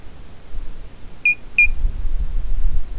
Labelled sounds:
Night Parrot (Pezoporus occidentalis)
- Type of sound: song
- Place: Winton, Queensland, Australia
- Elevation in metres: 260
- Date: 2015-01-06 20:00